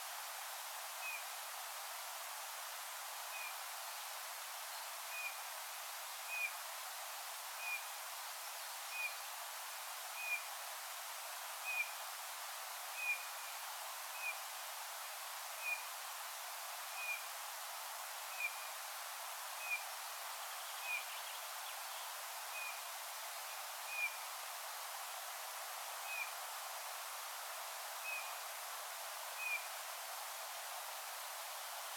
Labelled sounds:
Eurasian Bullfinch (Pyrrhula pyrrhula)
- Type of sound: call